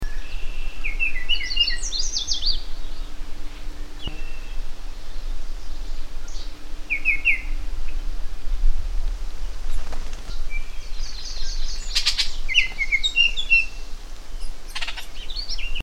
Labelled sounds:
Baltimore Oriole (Icterus galbula)
- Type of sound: call, song
- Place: 3 km south of Fishing Lake, SK, Canada
- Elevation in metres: 3
- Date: 2013-06-04 19:45